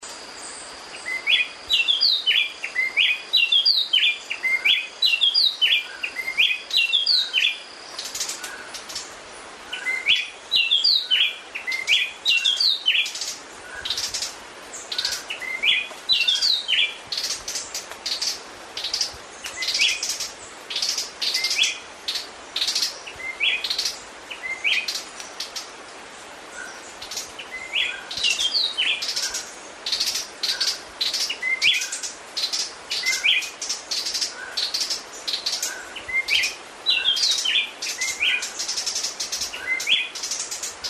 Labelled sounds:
Grey-breasted Wood Wren (Henicorhina leucophrys)
- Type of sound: song
- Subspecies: leucophrys
- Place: Sector El Zarza, Cordillera del Cóndor (Zamora Chinchipe), Ecuador
- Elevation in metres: 1500
- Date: 2012-11-02 11:00
- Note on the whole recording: Esta especie es bastante común en esta localidad y es remplazada en mayores altitudes por Enicorhina leucoptera, no pude evidenciar traslape de distribución entre las dos especies (E leucophrys y E leucoptera)